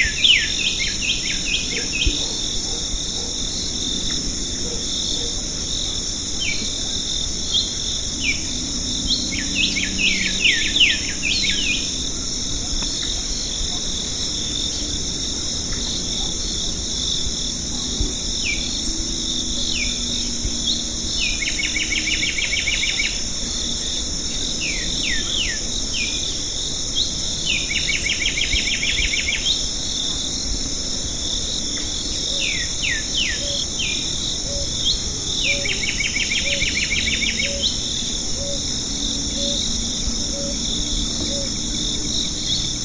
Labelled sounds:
Black-striped Sparrow (Arremonops conirostris)
- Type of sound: song